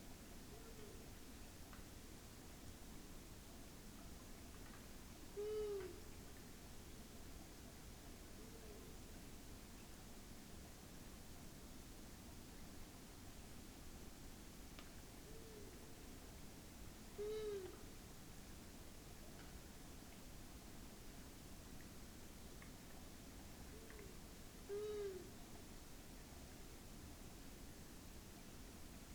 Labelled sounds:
Long-eared Owl (Asio otus)